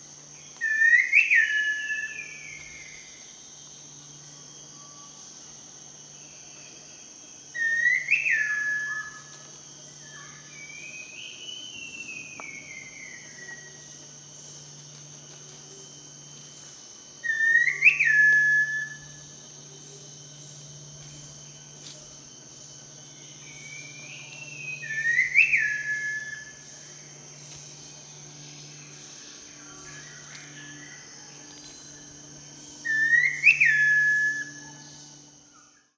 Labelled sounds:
Large Wren-Babbler (Turdinus macrodactylus)
- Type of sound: song